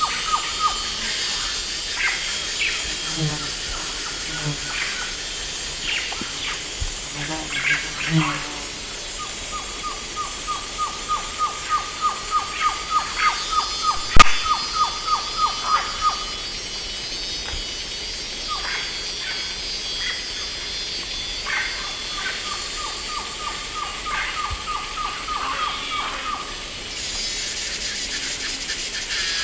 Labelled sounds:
Green-backed Trogon (Trogon viridis)
- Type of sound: call